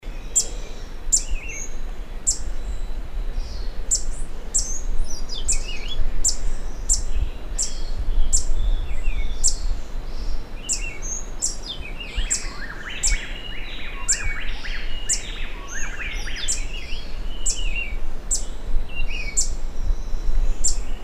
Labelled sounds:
Moustached Brushfinch (Atlapetes albofrenatus)
- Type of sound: call
- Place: RNA Hormiguero de Torcoroma, Ocaña, Norte de Santander, Colombia
- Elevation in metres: 1600
- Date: 2007-06-19 05:42